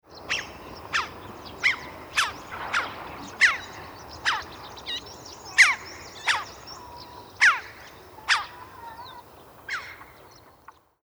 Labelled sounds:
Red-billed Chough (Pyrrhocorax pyrrhocorax)
- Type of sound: call
- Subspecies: himalayanus
- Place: Gangtey Palace, Paro, Bhutan
- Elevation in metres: 2300
- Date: 2018-06-04 08:00
- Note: At nesting site with full-fethered youngs under temple roof. Recorded in mono, using Røde NTG-3/MixPre-3